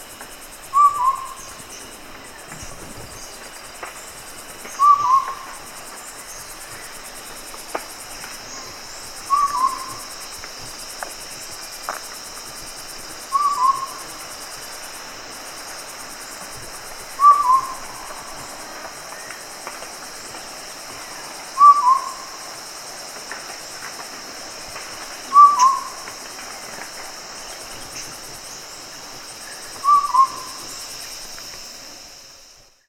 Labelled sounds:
Sunda Scimitar Babbler (Pomatorhinus bornensis)
- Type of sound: song